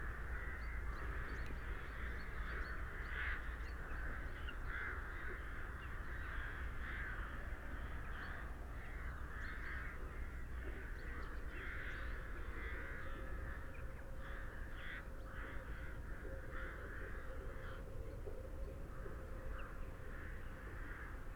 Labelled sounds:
Rook (Corvus frugilegus)
- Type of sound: call, flight call
- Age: adult
- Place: Ryedale District (near Helperthorpe), North Yorkshire, England, United Kingdom
- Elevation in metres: 80
- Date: 2020-01-27 08:21
- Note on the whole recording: Rook call ... parabolic ... not filtered ... background noise ... pair of birds foraging